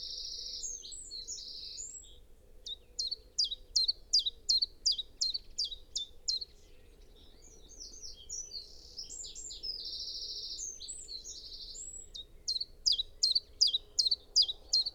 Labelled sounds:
Common Chiffchaff (Phylloscopus collybita)
- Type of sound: song
- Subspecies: collybita
- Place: Ryedale Disrict, (near West Lutton), North Yorkshire, England, United Kingdom
- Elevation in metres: 100
- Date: 2019-04-11 06:23